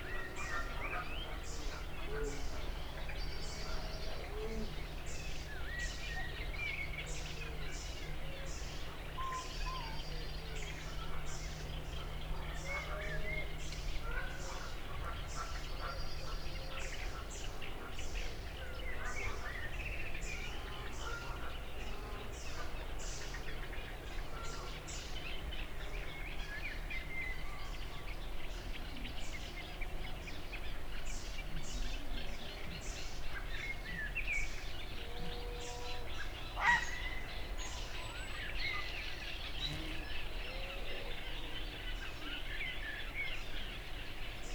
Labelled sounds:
Eurasian Bittern (Botaurus stellaris)
- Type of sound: song